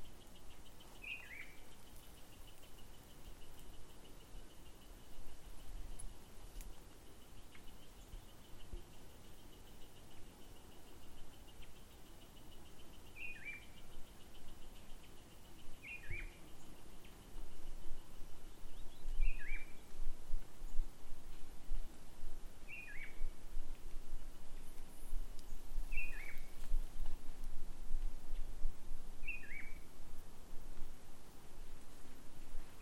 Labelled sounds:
Grey-breasted Wood Wren (Henicorhina leucophrys)
- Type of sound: song